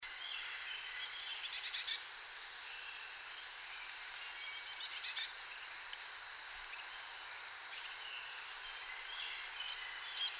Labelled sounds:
Carolina Chickadee (Poecile carolinensis)
- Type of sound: begging call
- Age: juvenile
- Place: Abington (near Huntingdon Valley), Montgomery, Pennsylvania, United States
- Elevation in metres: 30
- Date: 2013-06-15 08:00